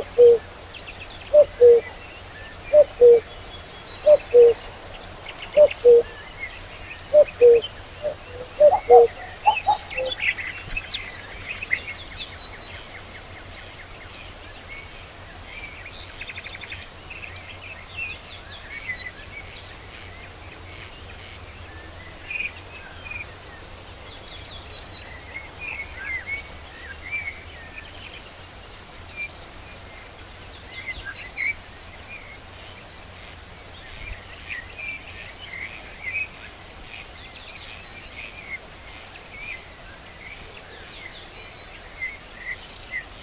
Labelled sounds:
Common Cuckoo (Cuculus canorus)